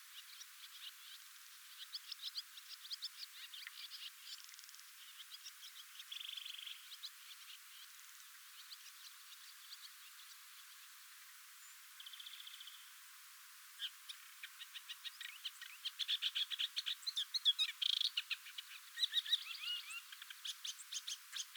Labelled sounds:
Barn Swallow (Hirundo rustica)
- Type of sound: song
- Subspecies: tytleri
- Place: Baikal Ringing Station, Tankhoy, Irkutsk, Russian Federation
- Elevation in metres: 440
- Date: 2018-06-04 07:28